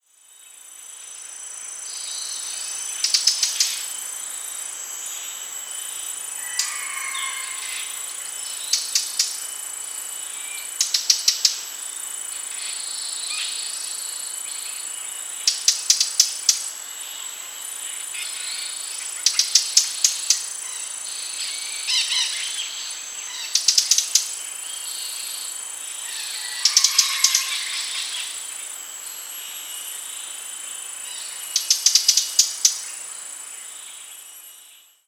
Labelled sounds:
Chinese Blue Flycatcher (Cyornis glaucicomans)
- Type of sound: alarm call, call
- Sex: male
- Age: juvenile
- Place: Central Catchment Nature Reserve, Singapore
- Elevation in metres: 60
- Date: 2020-03-13 07:00